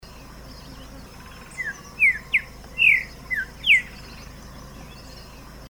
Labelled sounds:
Streaked Saltator (Saltator striatipectus)
- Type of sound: song
- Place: Finca Getzemani, Colombia
- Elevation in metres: 1500
- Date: 2020-09-07 07:00